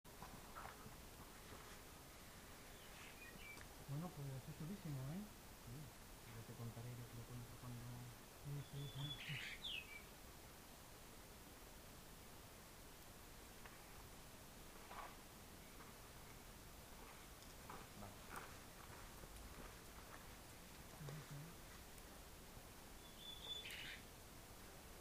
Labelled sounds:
Blue Rock Thrush (Monticola solitarius)
- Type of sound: song
- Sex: male
- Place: ruta del agua, guillena, sevilla, andalucía, Spain
- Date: 2015-06-03
- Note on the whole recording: Un túnel horadado en la montaña por donde pasaba una vía de tren hoy avandonada. Bosque mediterráneo con acebuches, algunos pinos y algunas quercíneas. hay buen matorral de sotobosque y el suelo es rocoso y escarpado